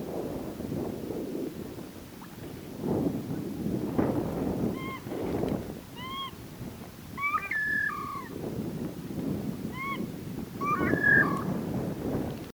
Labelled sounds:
Hooded Grebe (Podiceps gallardoi)
- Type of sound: call